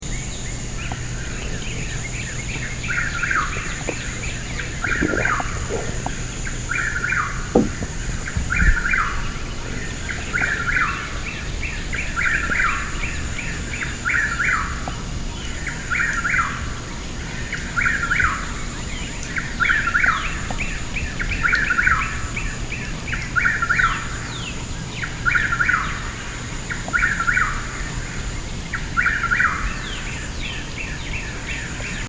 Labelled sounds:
Chuck-will's-widow (Antrostomus carolinensis)
- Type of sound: song
- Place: Athens, Henderson County, Texas, United States
- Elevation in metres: 140
- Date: 2015-07-04 06:30
- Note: Continuous woods